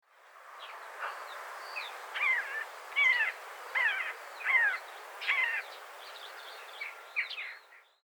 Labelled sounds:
Eurasian Jay (Garrulus glandarius)
- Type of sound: call
- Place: Mława (near Mlawa), Mława County, Masovian Voivodeship, Poland
- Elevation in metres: 140
- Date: 2015-07-14 09:00